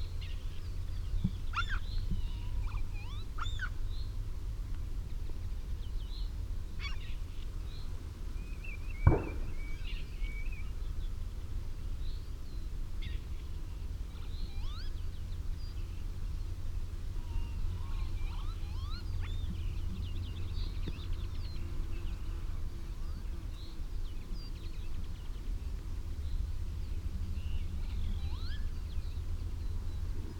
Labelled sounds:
Common Gull (Larus canus)